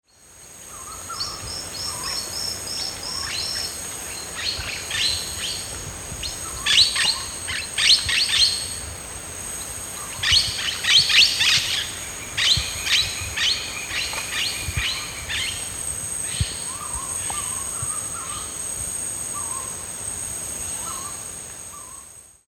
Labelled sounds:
Blue-headed Parrot (Pionus menstruus)
- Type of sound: flight call
- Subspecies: rubrigularis
- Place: Esmeraldas: 23 road km NNW Alto Tambo, 2 km N main road, Ecuador
- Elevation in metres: 250
- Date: 2002-02-15 16:12